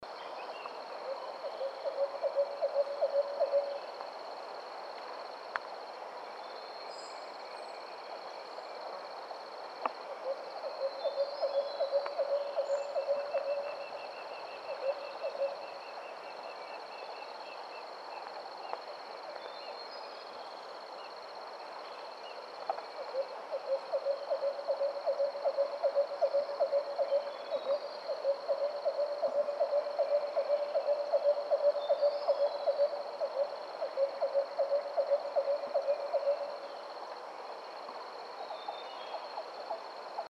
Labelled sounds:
Golden-whiskered Barbet (Psilopogon chrysopogon)
- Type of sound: song
- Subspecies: laetus
- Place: Base of Old road to Fraser's Hill. The Gap, Pahang, Malaysia
- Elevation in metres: 850
- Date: 2019-02-28 08:53